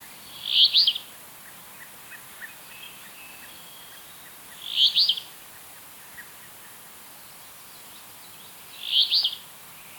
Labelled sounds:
Alder Flycatcher (Empidonax alnorum)
- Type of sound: song
- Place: Murphy-Hanrehan Park Reserve, Dakota, Minnesota, United States
- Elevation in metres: 280
- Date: 2011-05-28 12:20